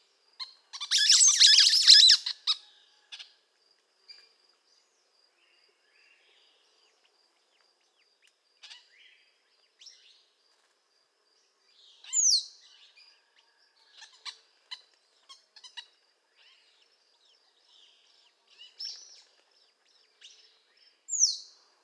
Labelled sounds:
Rose-throated Becard (Pachyramphus aglaiae)
- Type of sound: call